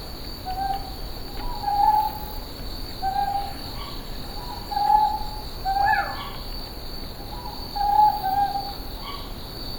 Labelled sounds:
Ryukyu Scops Owl (Otus elegans)
- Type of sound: song
- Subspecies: botelensis
- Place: Lanyu Township, Taitung County, Taiwan Province, Taiwan
- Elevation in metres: 60
- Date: 2014-05-12 20:13